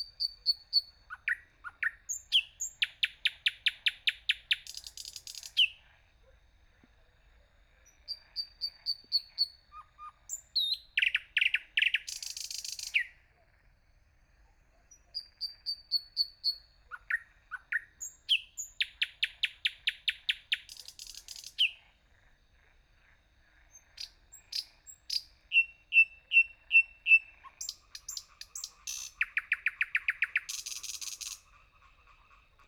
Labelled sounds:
Thrush Nightingale (Luscinia luscinia)
- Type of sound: song